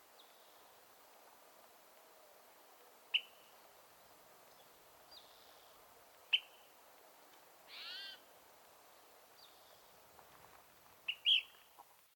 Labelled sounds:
Ash-throated Flycatcher (Myiarchus cinerascens)
- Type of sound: call